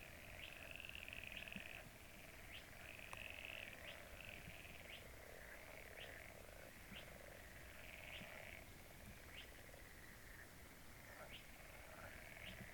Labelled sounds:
Spotted Crake (Porzana porzana)
- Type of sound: song